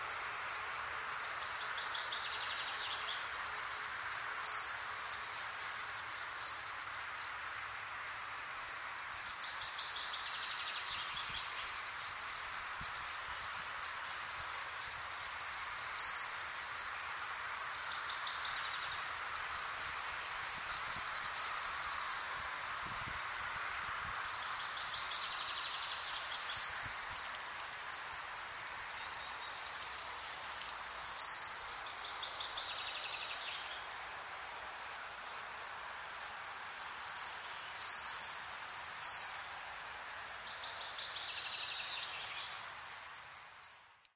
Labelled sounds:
Eurasian Blue Tit (Cyanistes caeruleus)
- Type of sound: song